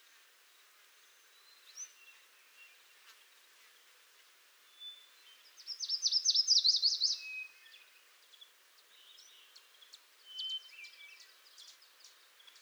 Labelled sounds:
Virginia's Warbler (Leiothlypis virginiae)
- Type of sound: song